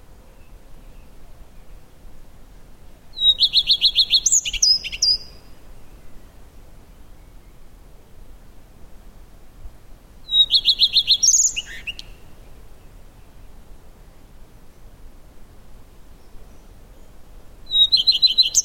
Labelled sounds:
Common Redstart (Phoenicurus phoenicurus)
- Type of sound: song